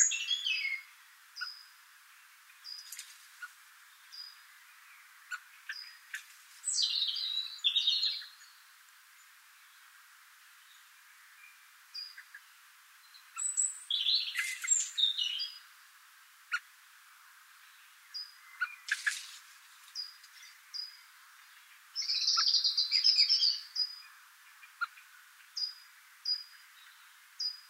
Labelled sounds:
European Robin (Erithacus rubecula)
- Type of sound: song